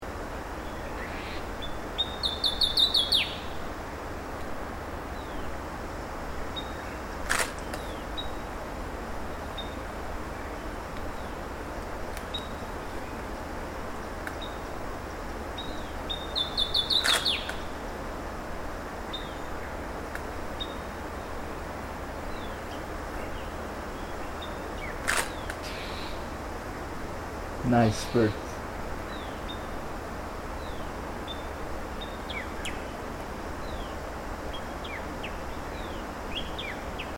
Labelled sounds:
Black-and-white Shrike-flycatcher (Bias musicus)
- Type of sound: alarm call, song
- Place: Lobeke National Park, Headquarters, Mambele, Cameroon
- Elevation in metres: 550
- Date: 2019-03-15 06:30
- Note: Fourth cut cut of the male on XC492845